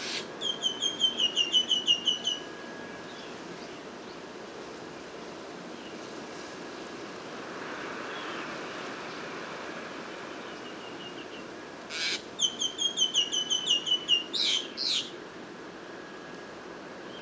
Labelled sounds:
Common Myna (Acridotheres tristis)
- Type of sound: song